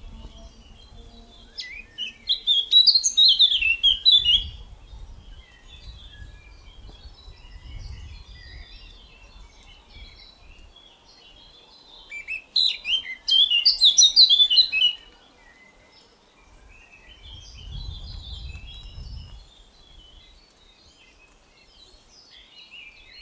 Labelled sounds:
Eurasian Blackcap (Sylvia atricapilla)
- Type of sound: song